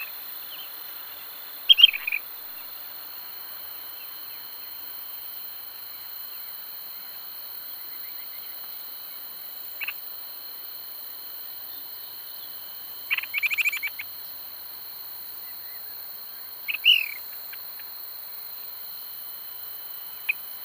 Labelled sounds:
Ash-throated Flycatcher (Myiarchus cinerascens)